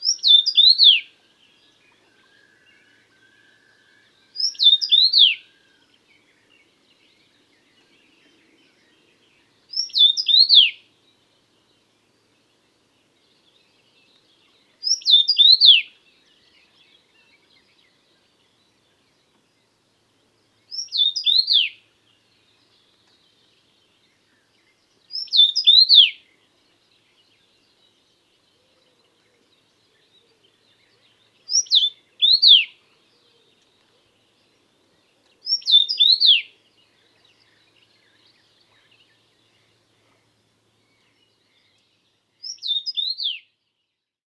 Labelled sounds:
Common Rosefinch (Carpodacus erythrinus)
- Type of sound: song